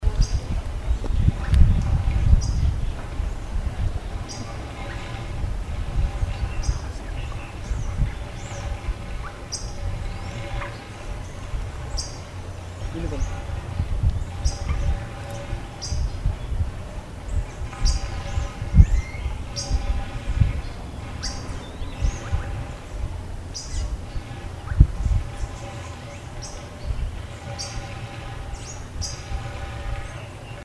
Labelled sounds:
Magpie Tanager (Cissopis leverianus)
- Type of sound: song
- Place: Municipio El Calvario (Meta), Colombia
- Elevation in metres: 2100
- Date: 2012-03-03 08:59